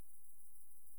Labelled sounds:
Speckled Bush-cricket (Leptophyes punctatissima)
- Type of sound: calling song
- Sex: male
- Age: adult
- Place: Vaals, Vijlen, Groenenweg, Netherlands
- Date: 2017-09-01 22:00